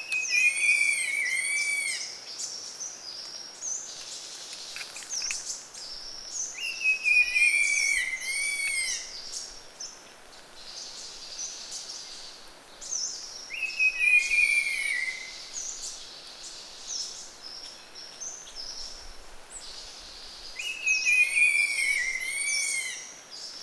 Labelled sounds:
Spectacled Barwing (Actinodura ramsayi)